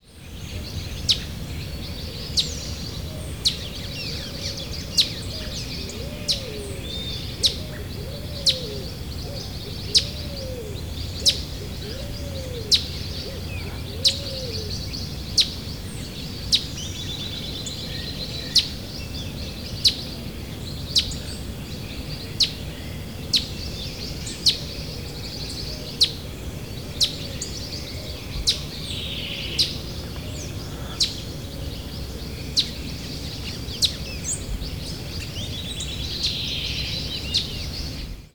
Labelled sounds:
Ruby-crowned Tanager (Tachyphonus coronatus)
- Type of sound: call
- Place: Floresta Estadual Edmundo Navarro de Andrade (FEENA), Rio Claro, São Paulo, Brazil
- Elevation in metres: 650
- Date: 2019-10-01 06:00